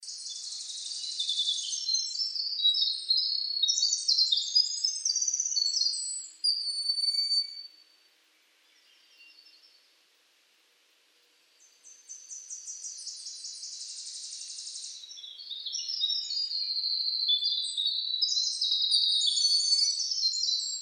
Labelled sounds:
Winter Wren (Troglodytes hiemalis)
- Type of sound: song
- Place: Beatton Provincial Park, British Columbia, Canada
- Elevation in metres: 700
- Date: 2014-06-18 05:44
- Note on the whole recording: Individual No 2, 7th recording of it